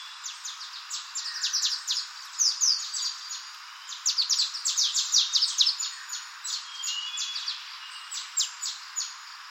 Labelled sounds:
Buru White-eye (Zosterops buruensis)
- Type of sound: call
- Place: Air Buaya, Kabupaten Buru, Maluku, Indonesia
- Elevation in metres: 900
- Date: 2017-08-22 07:30